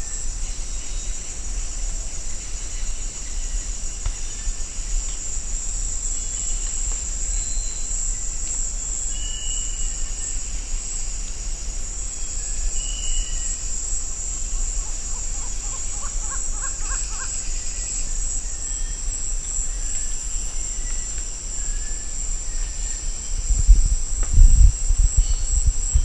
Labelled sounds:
Grey-headed Kite (Leptodon cayanensis)
- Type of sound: call?